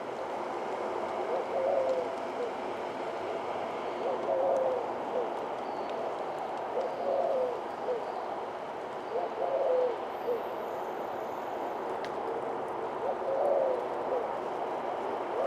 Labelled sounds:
Eurasian Collared Dove (Streptopelia decaocto)